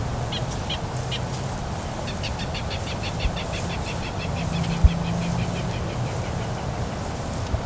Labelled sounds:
Clapper Rail (Rallus crepitans)
- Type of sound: alarm call
- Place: South Amboy, Middlesex County, New Jersey, United States
- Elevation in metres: 0
- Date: 2020-10-24 07:00